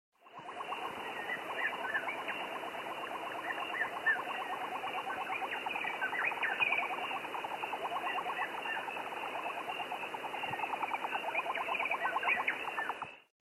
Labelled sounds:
Swamp Nightjar (Caprimulgus natalensis)
- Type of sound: call
- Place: Ruma National Park, Kenya
- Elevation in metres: 1200
- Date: 2012-02-22 19:20